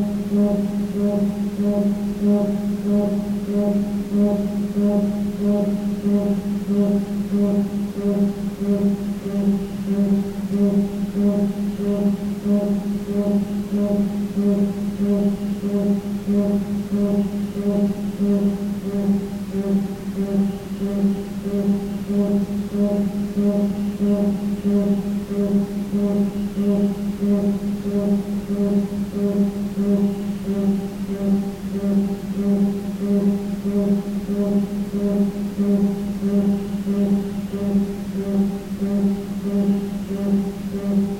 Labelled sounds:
Japanese Scops Owl (Otus semitorques)
- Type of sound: call